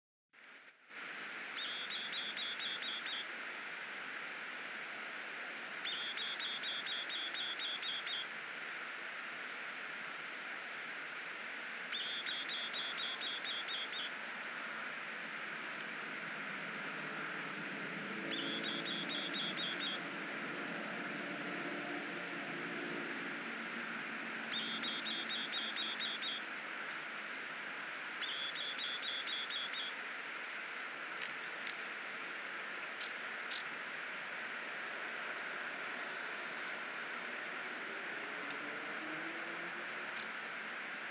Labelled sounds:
White-throated Hummingbird (Leucochloris albicollis)
- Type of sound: song
- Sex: male
- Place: RPPN Fazenda Renópolis, Santo Antônio do Pinhal, São Paulo, Brazil
- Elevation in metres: 1400
- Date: 2016-08-07 11:00